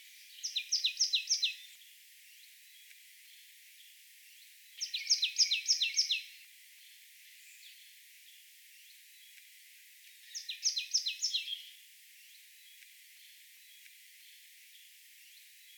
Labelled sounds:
Marsh Tit (Poecile palustris)
- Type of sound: song
- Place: Buros, Pyrénées-Atlantiques, Nouvelle-Aquitaine, France
- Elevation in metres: 200
- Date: 2021-04-12 10:30